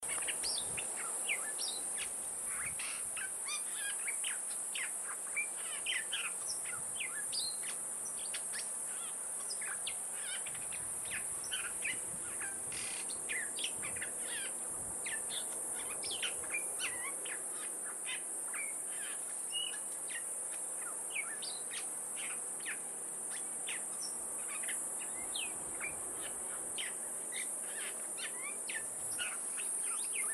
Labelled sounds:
Greater Blue-eared Starling (Lamprotornis chalybaeus)
- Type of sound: song
- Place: Ol Pajeta Conservancy, Laikipia, Kenya
- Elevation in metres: 1800
- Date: 2015-05-02 15:30
- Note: Same individual bird as in previous recording